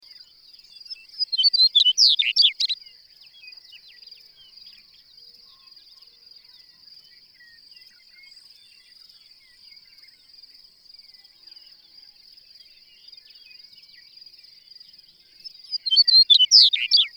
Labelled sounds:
Chestnut-collared Longspur (Calcarius ornatus)
- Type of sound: song
- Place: Lemmon Lake Road, Grand River National Grasslands, Perkins Co., South Dakota, United States
- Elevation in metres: 720
- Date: 2012-06-11 05:00
- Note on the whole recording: natural vocalization; songs from a bird perched on top of some grass in hilly tall grass prairie